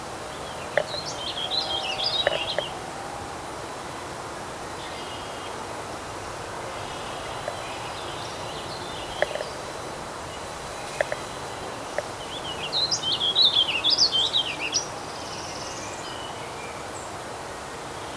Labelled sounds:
Warbling Vireo (Vireo gilvus)
- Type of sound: song
- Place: Hawk Rise Sanctuary (near Linden), Union County, New Jersey, United States
- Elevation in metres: 0
- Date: 2020-05-13 07:00